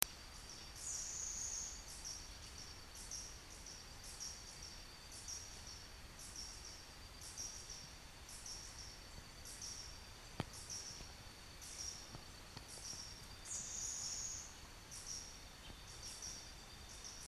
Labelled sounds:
Cinnamon Flycatcher (Pyrrhomyias cinnamomeus)
- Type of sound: Song
- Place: RNA El Dorado, Sierra de Santa Marta, Magdalena, Colombia
- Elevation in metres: 1800